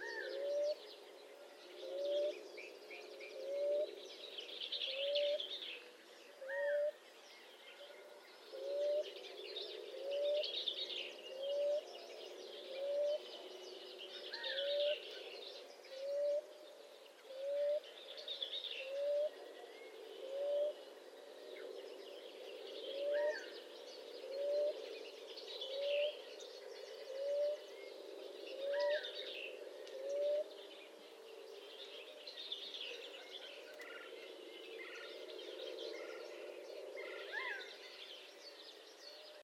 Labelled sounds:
Common Ground Dove (Columbina passerina)
- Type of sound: song